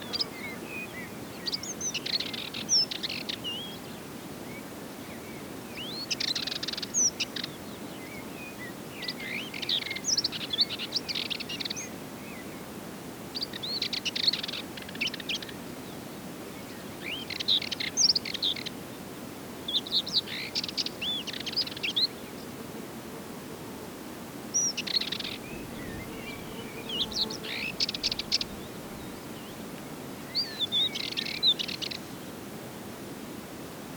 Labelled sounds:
Dartford Warbler (Curruca undata)
- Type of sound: song